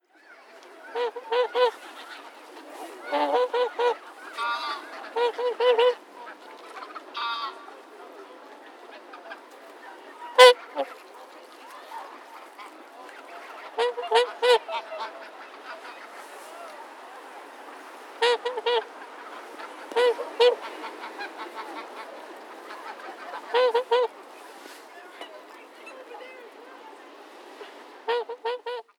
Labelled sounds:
Whooper Swan (Cygnus cygnus)
- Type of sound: call
- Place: Ráðhúsið (near Reykjavík), Capital Region, Iceland
- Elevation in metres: 0
- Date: 2020-01-28 15:30
- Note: Tjornin - big pond in the centre of the city